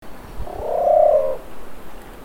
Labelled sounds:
Plumbeous Pigeon (Patagioenas plumbea)
- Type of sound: call
- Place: Cerros del Sira, Peru
- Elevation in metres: 1800
- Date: 2010-08-16 09:00